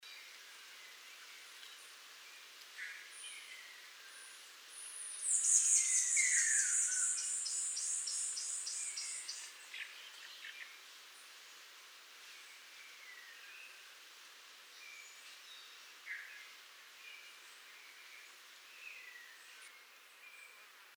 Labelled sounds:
White-eared Ground Sparrow (Melozone leucotis)
- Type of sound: call
- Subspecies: occipitalis
- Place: Limonar, near El Triunfo, Chiapas, Mexico
- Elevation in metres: 1200
- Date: 2015-03-27 13:53
- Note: extracted from another recording, ID after the fact (sounds right; species was present here)